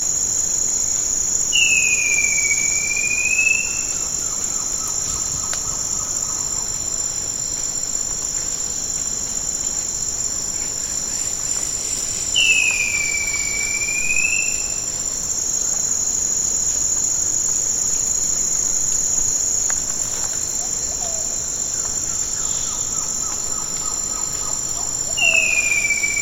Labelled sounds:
Green-backed Trogon (Trogon viridis)
- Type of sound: song
- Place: Paragominas, PA, Brazil, Bacia 245
- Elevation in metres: 245
- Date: 2010-10-08 06:20